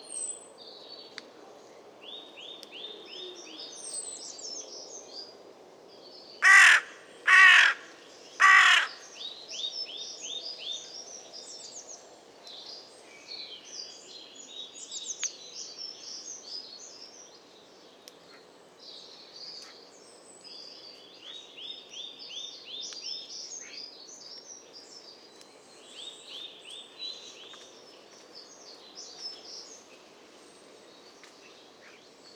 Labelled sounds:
Carrion Crow (Corvus corone)